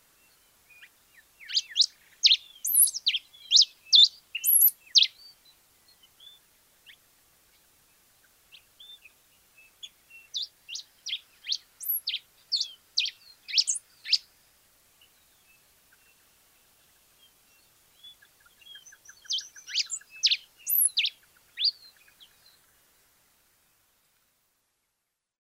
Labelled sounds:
Red Pileated Finch (Coryphospingus cucullatus)
- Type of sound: song